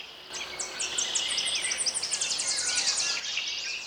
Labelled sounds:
Tennessee Warbler (Leiothlypis peregrina)
- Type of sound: song
- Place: Magee Marsh - Crane Creek, Ohio, United States
- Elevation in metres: 170
- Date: 2018-05-08 11:30
- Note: Natural vocalization. Same bird as XC418090